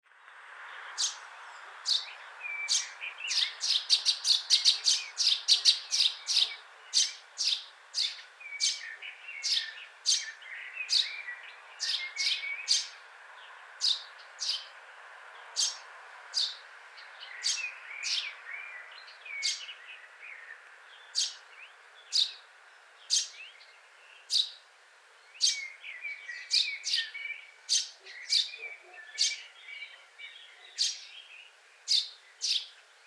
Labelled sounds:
Eurasian Tree Sparrow (Passer montanus)
- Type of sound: call
- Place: Mława (near Mlawa), Mława County, Masovian Voivodeship, Poland
- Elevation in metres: 140
- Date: 2015-06-13 17:30